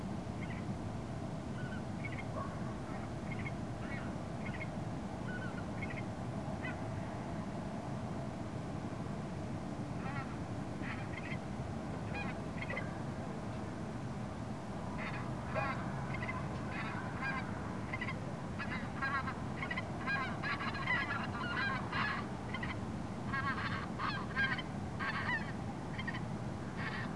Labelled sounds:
Greater White-fronted Goose (Anser albifrons)
- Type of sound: nocturnal flight call
- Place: Marki, powiat wołomiński, mazowieckie, Poland
- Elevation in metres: 80
- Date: 2022-10-31 00:00